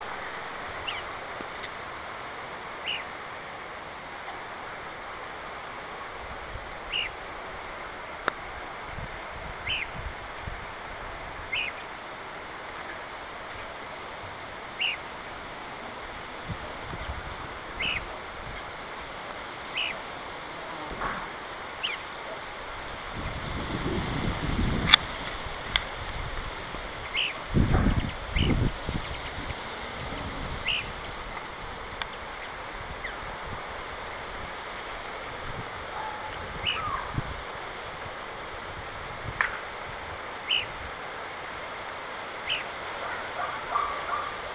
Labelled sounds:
Common Linnet (Linaria cannabina)
- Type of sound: call, subsong
- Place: Stemasy, Russian Federation
- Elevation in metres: 116
- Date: 2012-07-18
- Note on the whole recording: Late summer evening subsong-call of male near the female on the breeding territory